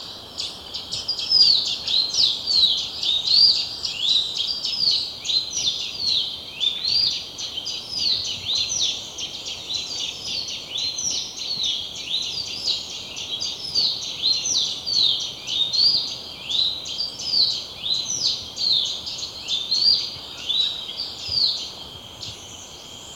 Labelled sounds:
Grey-headed Warbler (Myiothlypis griseiceps)
- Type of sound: duet, song
- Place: Cerro Negro, Monagas, Venezuela
- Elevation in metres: 1200
- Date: 1994-09-02
- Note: ID certainty 100%. (Archiv. tape 9 side B track 6 seq. C)